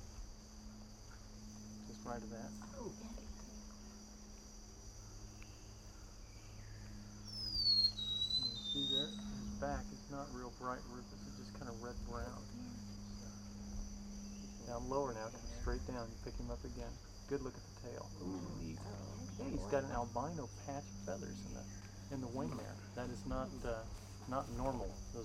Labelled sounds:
Rufous-backed Fantail (Rhipidura rufidorsa)
- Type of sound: song
- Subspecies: rufidorsa
- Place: lower trail above powerstation, Tabubil, Western Province, Papua New Guinea
- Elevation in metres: 550
- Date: 1996-08-09